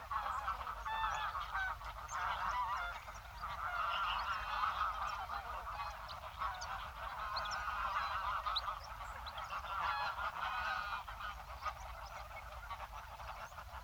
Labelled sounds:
Greylag Goose (Anser anser)